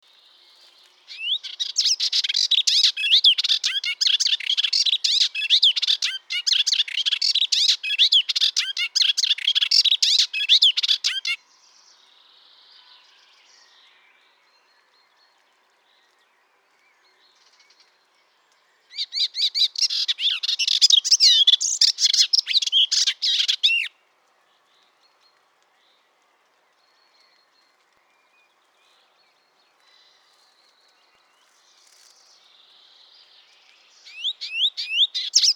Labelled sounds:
Melodious Warbler (Hippolais polyglotta)
- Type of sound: song
- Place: Tienne Breumont, Nismes, Namur, Belgium
- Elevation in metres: 190
- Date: 2018-05-20